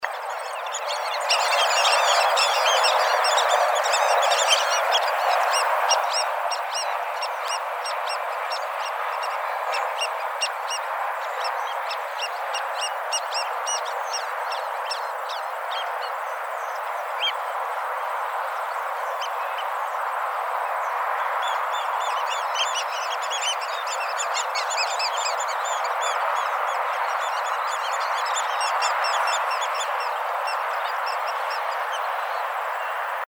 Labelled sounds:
South Island Oystercatcher (Haematopus finschi)
- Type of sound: call
- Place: Ferrymeade Estuary, Christchurch, South Island, New Zealand
- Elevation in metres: 1
- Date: 2010-03-13 16:00
- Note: Calls given from birds arriving to large roost of over 100 individuals